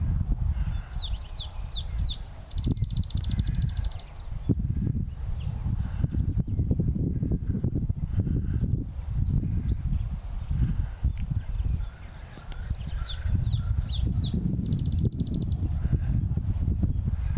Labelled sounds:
White-bellied Sunbird (Cinnyris talatala)
- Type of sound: call
- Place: Leeuberg, Ferreira, BFN, Free State, South Africa
- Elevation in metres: 1400
- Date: 2018-03-30 07:30